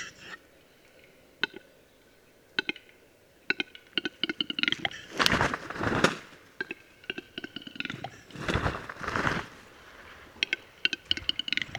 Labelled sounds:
Western Capercaillie (Tetrao urogallus)
- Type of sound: song